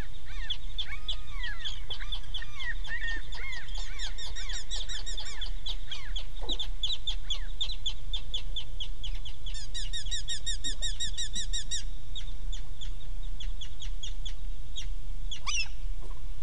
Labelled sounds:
Common Kestrel (Falco tinnunculus)